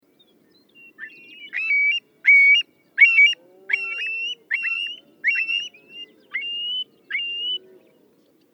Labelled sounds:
Long-billed Curlew (Numenius americanus)
- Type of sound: alarm call
- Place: Judith Gap, Wheatland County, Montana, United States
- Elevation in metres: 1500
- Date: 2015-06-09 07:02